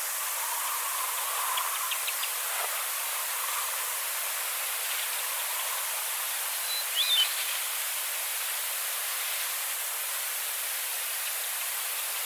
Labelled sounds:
Hermit Thrush (Catharus guttatus)